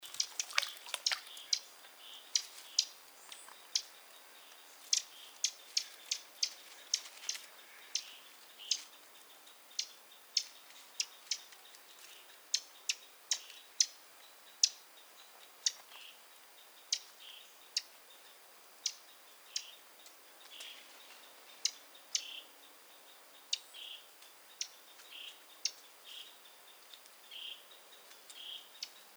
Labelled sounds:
Lincoln's Sparrow (Melospiza lincolnii)
- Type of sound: call
- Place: San Bernardino National Wildlife Refuge, Cochise County, Arizona, United States
- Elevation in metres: 1100
- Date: 2010-10-24 08:36
- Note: wintering bird (or migrant)